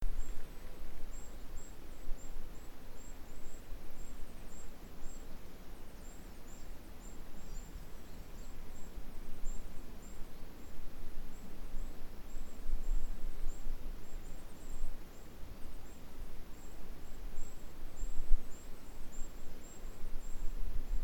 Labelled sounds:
Goldcrest (Regulus regulus)
- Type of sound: call
- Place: Nassereith, Imst, Tirol, Austria
- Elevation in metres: 1500
- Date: 2019-07-23 14:30